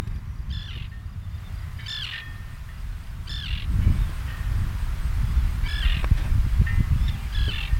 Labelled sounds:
Forster's Tern (Sterna forsteri)
- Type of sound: begging call, call
- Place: Sandy Hook, Monmouth Co., NJ, United States
- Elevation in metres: 0
- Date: 2019-08-09 08:00
- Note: Keer